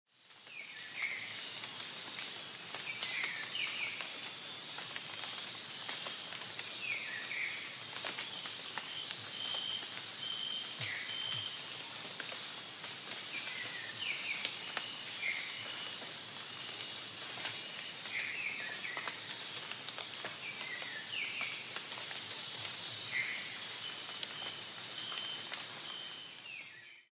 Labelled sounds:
Purple-chested Hummingbird (Polyerata rosenbergi)
- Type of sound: song
- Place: Esmeraldas: Playa de Oro, village and vicinity, Río Santiago, Ecuador
- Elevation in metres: 150